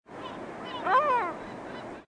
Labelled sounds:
Yellow-legged Gull (Larus michahellis)
- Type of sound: call
- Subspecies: atlantis
- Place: Montaña Clara, Lanzarote, Las Palmas, Canary Islands, Spain
- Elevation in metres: 200
- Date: 2020-01-17 05:00